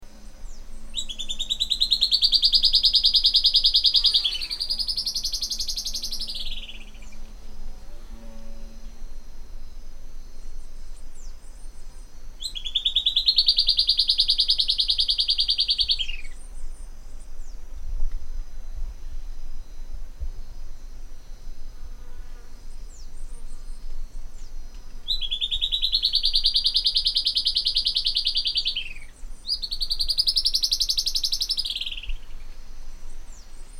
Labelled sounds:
Silvered Antbird (Sclateria naevia)
- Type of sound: duet, song
- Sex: female, male
- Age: adult
- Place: Fazenda Fartura, Santana do Araguaia, Pará, Brazil
- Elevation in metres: 190
- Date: 2022-05-26 09:02